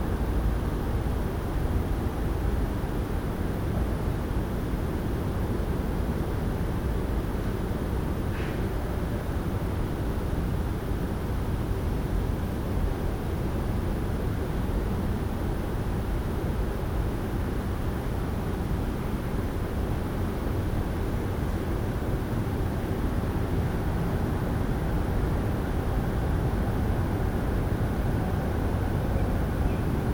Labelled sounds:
Tawny Owl (Strix aluco)
- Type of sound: call